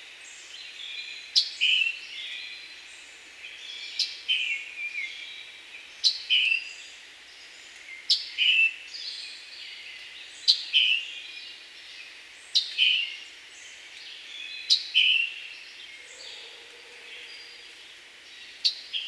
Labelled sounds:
Scarlet Tanager (Piranga olivacea)
- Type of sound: alarm call